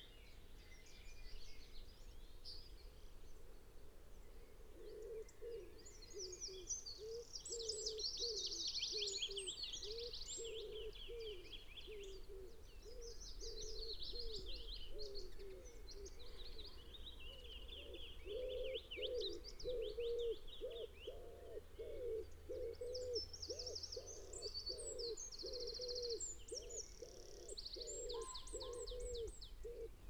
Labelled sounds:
Willow Warbler (Phylloscopus trochilus)
- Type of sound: song